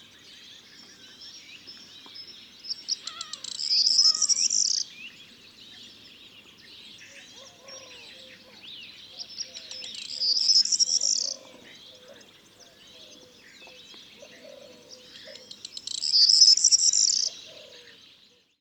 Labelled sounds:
Corn Bunting (Emberiza calandra)
- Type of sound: song